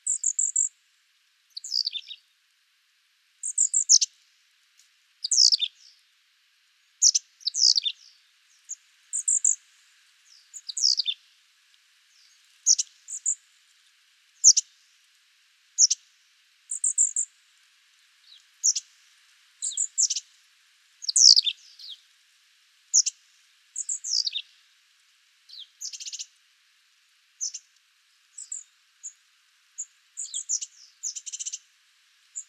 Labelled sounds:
Mexican Chickadee (Poecile sclateri)